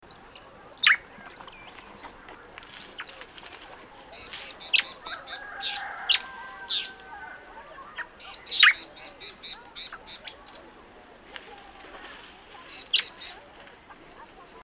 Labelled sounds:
White-billed Starling (Onychognathus albirostris)
- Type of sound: call
- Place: Portuguese Bridge, Debre Libanos, Ethiopia
- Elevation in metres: 3100
- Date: 2014-12-19 17:50
- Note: natural vocalization; calls from a female bird (part of a flock of eight individuals) perched on top of a large bush on a densely vegetated canyon slope